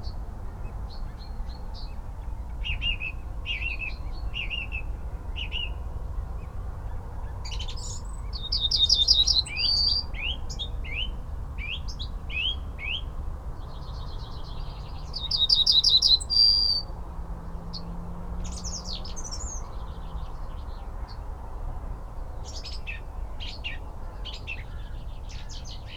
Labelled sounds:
Yellowhammer (Emberiza citrinella)